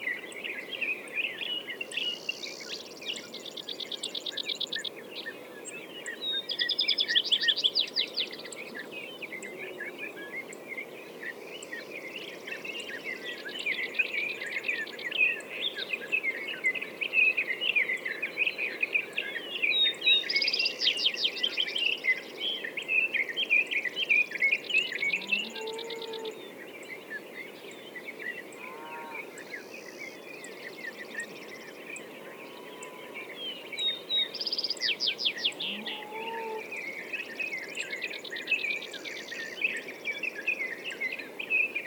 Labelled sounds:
Vesper Sparrow (Pooecetes gramineus)
- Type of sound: song